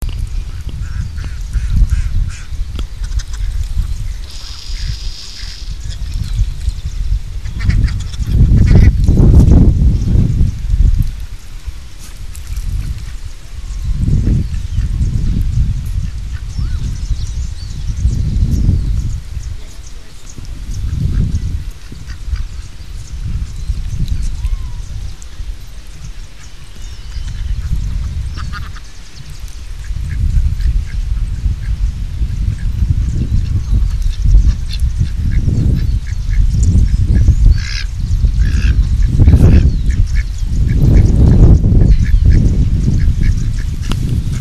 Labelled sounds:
Mallard (Anas platyrhynchos)
- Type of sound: call
- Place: Parque Timiza, Bogota, Colombia
- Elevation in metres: 2550
- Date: 2008-09-22 11:00
- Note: Noteworthy feral population in South America